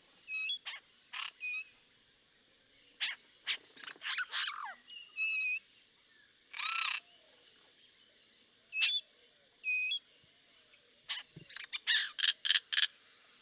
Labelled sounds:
Yellow-rumped Cacique (Cacicus cela)